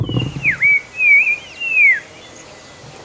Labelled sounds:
Black-crowned Tchagra (Tchagra senegalus)
- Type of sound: song
- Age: adult
- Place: Gwassi South (near Magunga), Gwassi, Homa Bay County, Kenya
- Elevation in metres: 1200
- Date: 2023-06-02 07:00